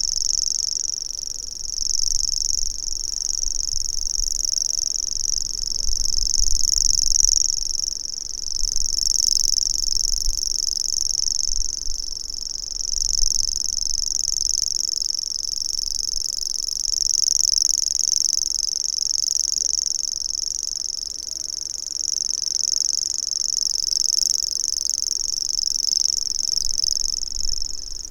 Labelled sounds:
Common Grasshopper Warbler (Locustella naevia)
- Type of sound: song